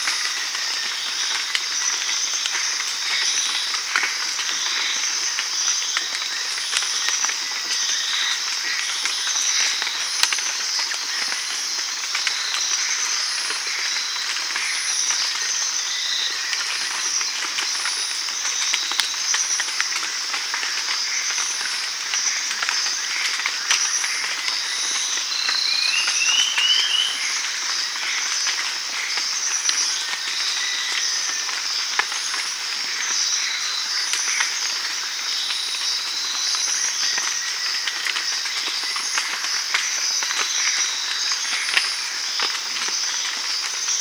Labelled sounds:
Olivaceous Flatbill (Rhynchocyclus olivaceus)
- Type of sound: song